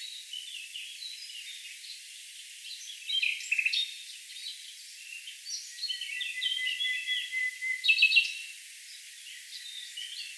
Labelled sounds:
Common Nightingale (Luscinia megarhynchos)
- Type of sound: song